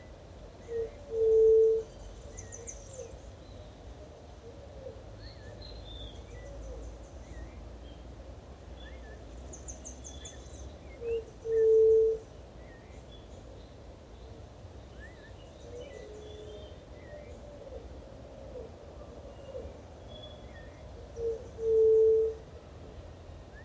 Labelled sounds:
White-tipped Dove (Leptotila verreauxi)
- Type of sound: song